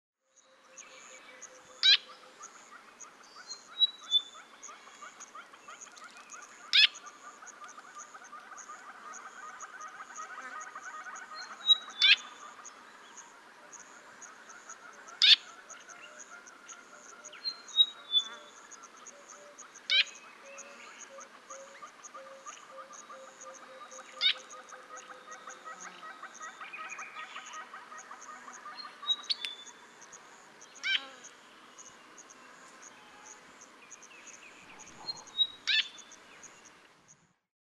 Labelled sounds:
Grey-headed Batis (Batis orientalis)
- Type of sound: call, song
- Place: Sof Omar, Ethiopia
- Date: 2015-12-11 14:00